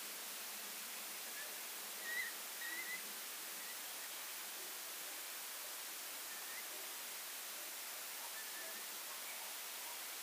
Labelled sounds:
Eurasian Whimbrel (Numenius phaeopus)
- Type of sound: nocturnal flight call
- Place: Tierra de Barros (near Hornachos), Badajoz, Extremadura, Spain
- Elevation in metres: 550
- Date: 2020-04-22 02:30
- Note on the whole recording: High-pass 1000hz Normalized -3db Sound-trapped